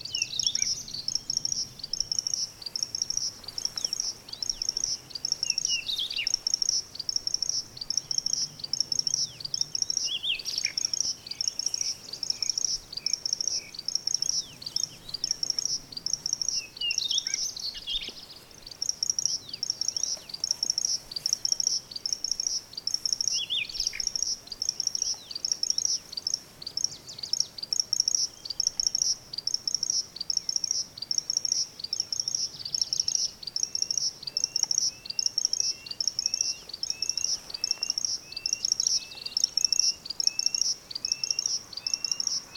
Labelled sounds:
Spotted Bush Warbler (Locustella thoracica)
- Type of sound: song